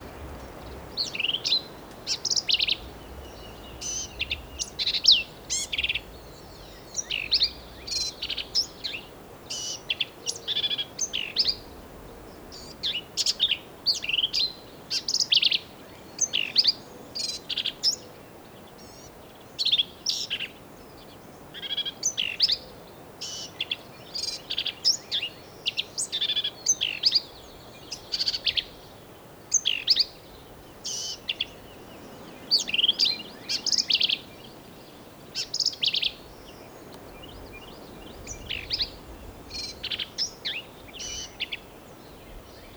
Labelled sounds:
Black-capped Vireo (Vireo atricapilla)
- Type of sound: song
- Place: Vanderpool, Bandera County, Texas, United States
- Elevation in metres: 650
- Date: 2023-04-02 08:30